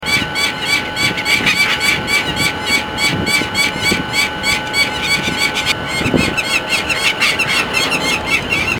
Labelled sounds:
Peregrine Falcon (Falco peregrinus)
- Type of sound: call
- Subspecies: macropus
- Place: Melbourne, Victoria, Australia
- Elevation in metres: 40
- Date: 2011-11-17 14:00
- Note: An adult bird calling while swooping to defend a nest with three chicks in it. The nest is on a ledge of a high-rise building